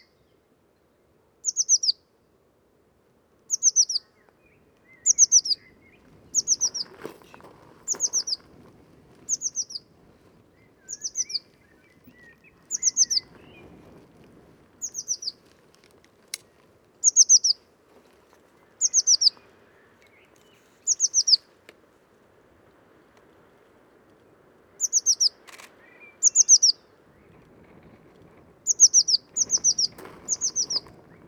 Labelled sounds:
Eurasian Blue Tit (Cyanistes caeruleus)